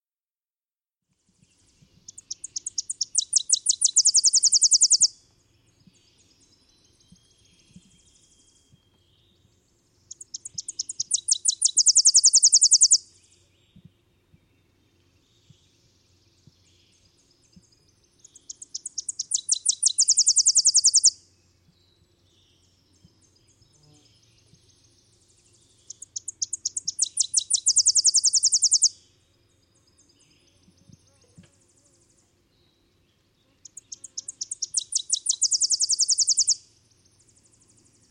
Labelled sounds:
Tennessee Warbler (Leiothlypis peregrina)
- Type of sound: song
- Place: Fraser-Fort George A (near Prince George), Fraser-Fort George, British Columbia, Canada
- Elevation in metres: 800
- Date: 2018-06-03 10:30
- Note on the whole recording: Bird calling roadside ~10m up in a dead tree